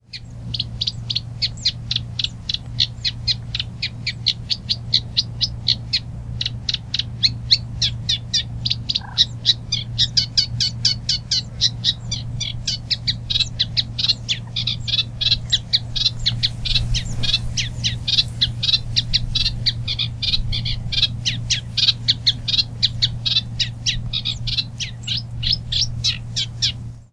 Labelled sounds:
African Reed Warbler (Acrocephalus baeticatus)
- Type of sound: song
- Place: Parc Natural del Delta de l'Ebre (near Camarles), Tarragona, Catalonia, Spain
- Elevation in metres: 0
- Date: 2013-05-03 11:15
- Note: Olympus LS-11 + Audacity (Amplification / Noise reduction)